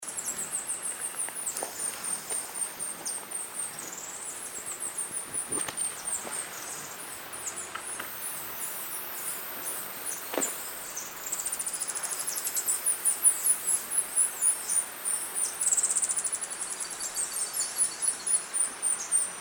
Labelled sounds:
Speckled Hummingbird (Adelomyia melanogenys)
- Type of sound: song
- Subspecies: melanogenys
- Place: Camino a las Torres - La Ruidosa, Colombia
- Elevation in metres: 2200
- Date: 2021-01-18 07:00